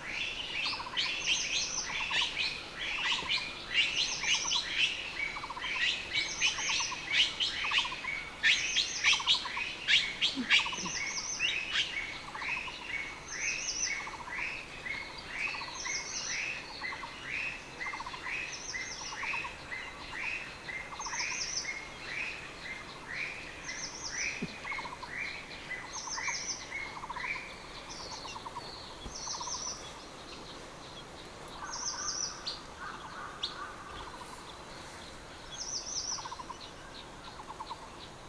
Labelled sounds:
Taiwan Bamboo Partridge (Bambusicola sonorivox)